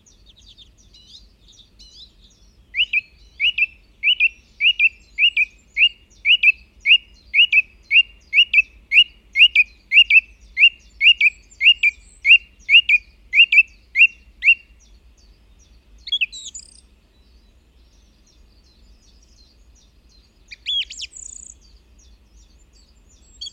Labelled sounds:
Song Thrush (Turdus philomelos)
- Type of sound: song